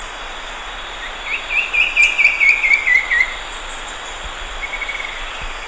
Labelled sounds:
Cocoa Woodcreeper (Xiphorhynchus susurrans)
- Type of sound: song
- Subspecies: nana
- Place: Darien Cana, Panama
- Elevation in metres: 600
- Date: 1995-04-15 11:00
- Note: ID certainty 100%. (Archiv. tape 28 side B track 39 seq. A)